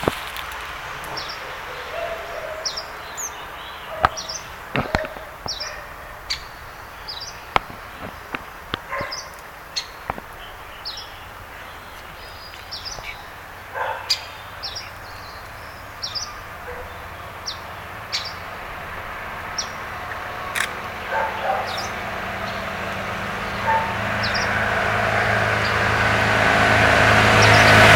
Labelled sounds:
Hume's Leaf Warbler (Phylloscopus humei)
- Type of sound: call
- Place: Near Asni, Morocco
- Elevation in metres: 1200
- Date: 2023-03-03 17:30